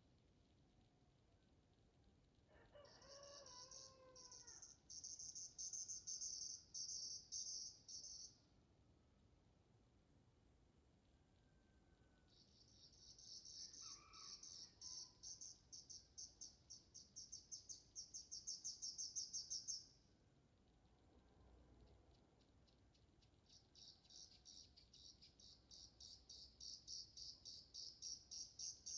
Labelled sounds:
Cyprus Wheatear (Oenanthe cypriaca)
- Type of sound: song